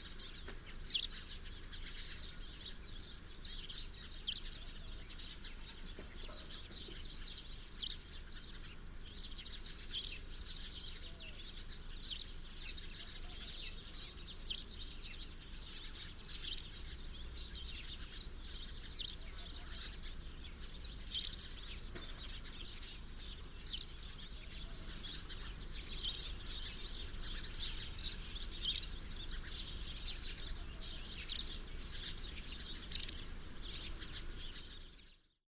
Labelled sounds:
White Wagtail (Motacilla alba)
- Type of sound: song